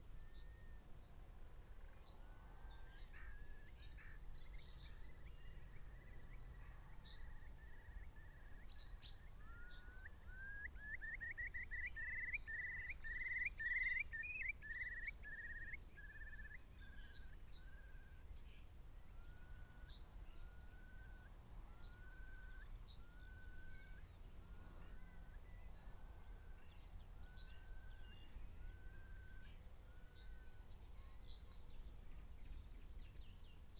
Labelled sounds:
Eurasian Curlew (Numenius arquata)